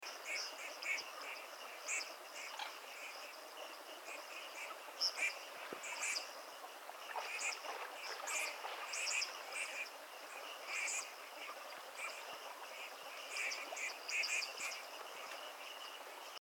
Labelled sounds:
Red-crested Pochard (Netta rufina)
- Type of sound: call, song
- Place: Gemeinde Hard (near Hard), Bregenz, Vorarlberg, Austria
- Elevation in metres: 400
- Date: 2020-12-26 10:00